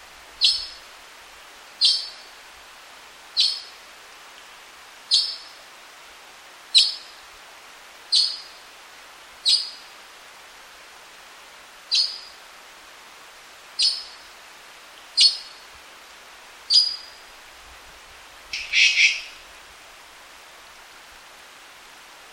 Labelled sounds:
Sri Lanka Blue Magpie (Urocissa ornata)
- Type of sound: call